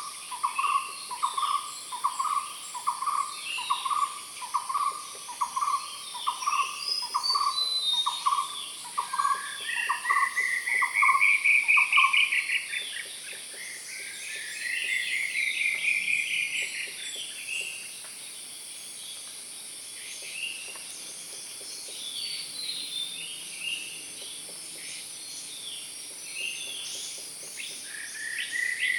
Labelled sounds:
Square-tailed Drongo-Cuckoo (Surniculus lugubris)